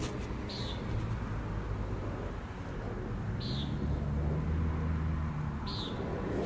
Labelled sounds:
Common Nighthawk (Chordeiles minor)
- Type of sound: call
- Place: Pelee (near Essex), Essex County, Ontario, Canada
- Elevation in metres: 200
- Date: 2019-05-19 22:30